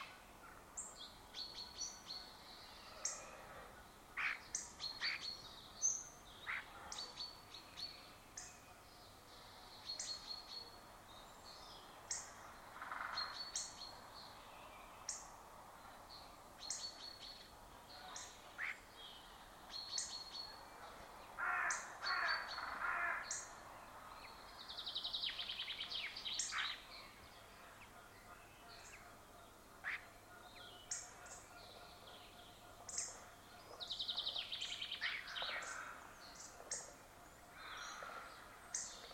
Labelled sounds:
Common Starling (Sturnus vulgaris)
- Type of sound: song